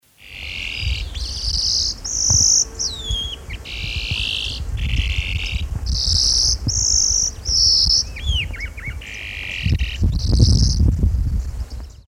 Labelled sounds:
Plain-colored Seedeater (Catamenia inornata)
- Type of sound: song
- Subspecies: inornata
- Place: Chuquisaca: 11 road km NW Tarabuco, Bolivia
- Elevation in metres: 3350
- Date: 1995-03-09
- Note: Open country with bunch grass and scattered bushes. Ref.: NK CVIA 486-490